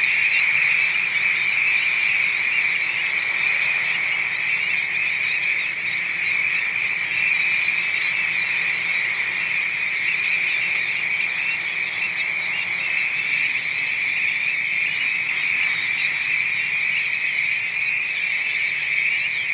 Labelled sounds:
European Golden Plover (Pluvialis apricaria)
- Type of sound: flock calls
- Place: St Mary's Island, Whitley Bay, Tyne and Wear, England, United Kingdom
- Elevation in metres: 0
- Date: 1997-01-25 10:30